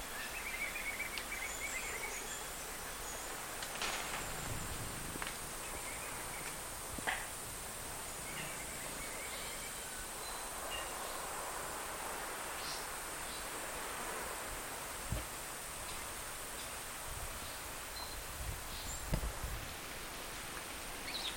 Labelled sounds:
Moluccan Cuckooshrike (Coracina atriceps)
- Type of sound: call